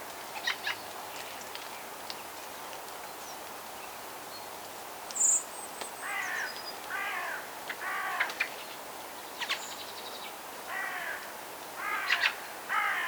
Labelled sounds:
Fieldfare (Turdus pilaris)
- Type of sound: call